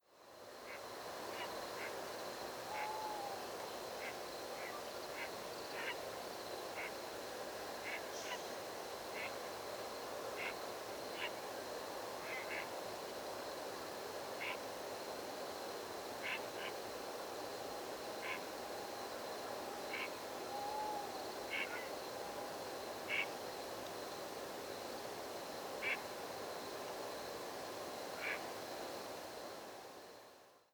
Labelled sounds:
Purple Heron (Ardea purpurea)
- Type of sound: nocturnal flight call
- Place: Tarnos, Landes, Nouvelle-Aquitaine, France
- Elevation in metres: 40
- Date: 2021-05-03 23:33